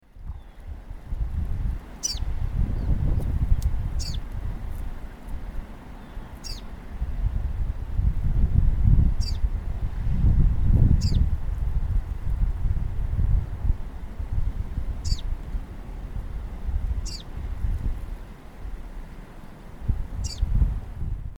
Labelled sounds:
Orange-breasted Sunbird (Anthobaphes violacea)
- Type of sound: call
- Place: Rooi Els, South Africa
- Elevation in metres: 50
- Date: 2012-06-03 08:00